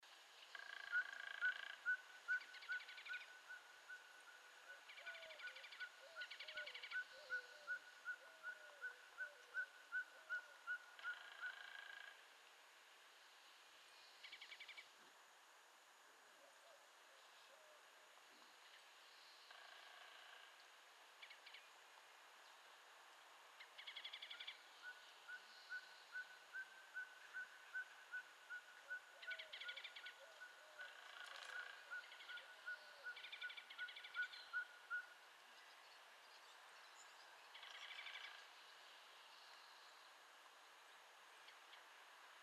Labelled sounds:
Colima Pygmy Owl (Glaucidium palmarum)
- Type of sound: song
- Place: Rancho Santa Barbara, Sonora, Mexico
- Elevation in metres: 1100
- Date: 2018-05-12 06:38